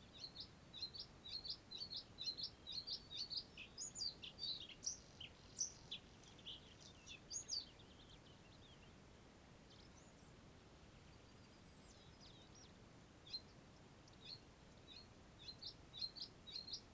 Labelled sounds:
Bluethroat (Luscinia svecica)
- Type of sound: song